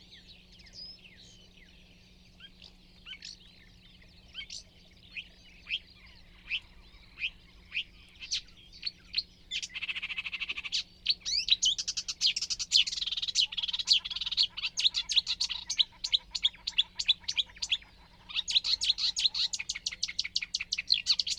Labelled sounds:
Marsh Warbler (Acrocephalus palustris)
- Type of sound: song